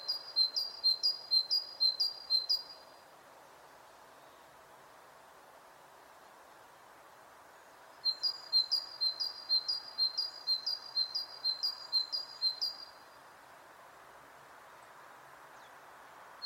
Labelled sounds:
Great Tit (Parus major)
- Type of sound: song